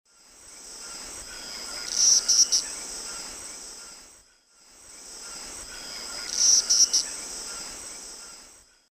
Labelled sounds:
Neotropical Palm Swift (Tachornis squamata)
- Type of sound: flight call
- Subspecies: semota
- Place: Sucumbíos: 'Sacha Lodge', n bank Río Napo, Ecuador
- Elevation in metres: 220